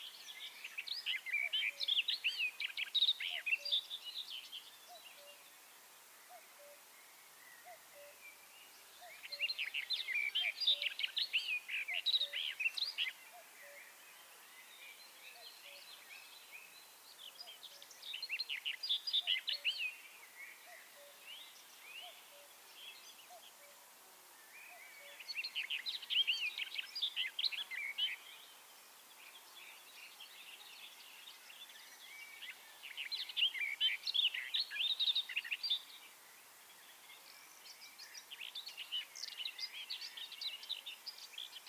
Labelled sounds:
Barred Warbler (Curruca nisoria)
- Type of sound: song